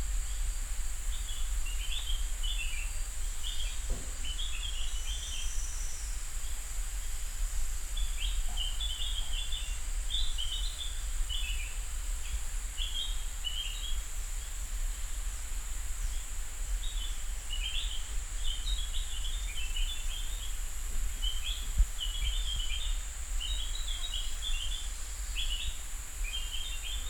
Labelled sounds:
Spectacled Bulbul (Ixodia erythropthalmos)
- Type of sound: song